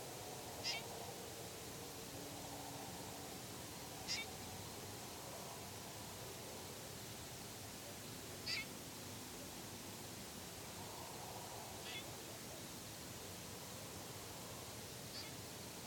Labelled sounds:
Trumpeter Finch (Bucanetes githagineus)
- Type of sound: flight call, nocturnal flight call
- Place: Province de Boulemane, Fès-Meknès, Morocco
- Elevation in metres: 950
- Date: 2020-05-19 00:15